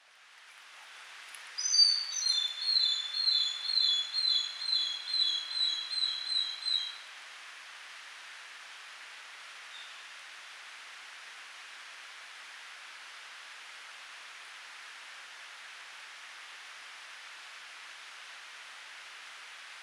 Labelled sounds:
Long-tailed Broadbill (Psarisomus dalhousiae)
- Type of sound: song
- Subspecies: dalhousiae
- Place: Nam Kat Yorla Pa (waterfall road), Oudomxay, Laos
- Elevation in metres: 950
- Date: 2024-03-30 16:00